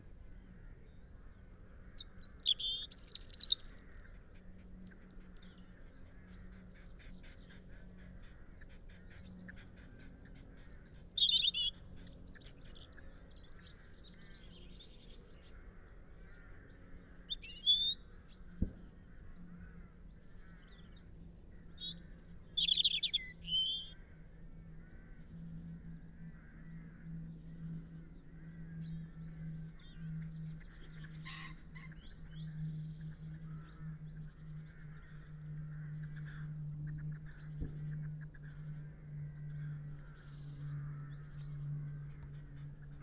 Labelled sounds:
European Robin (Erithacus rubecula)
- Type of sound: song
- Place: Ryedale District (near West Heslerton), North Yorkshire, England, United Kingdom
- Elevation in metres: 170
- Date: 2017-03-22 06:38